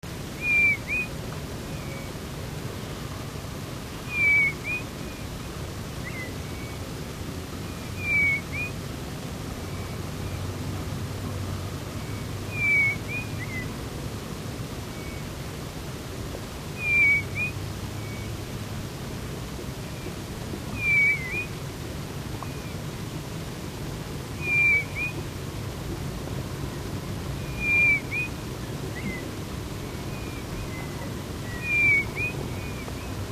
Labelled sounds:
White-bellied Nothura (Nothura boraquira)
- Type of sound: song
- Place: Andrés Ibáñez Province, Santa Cruz, Bolivia
- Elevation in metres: 420
- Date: 1999-07-18
- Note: Very late at dusk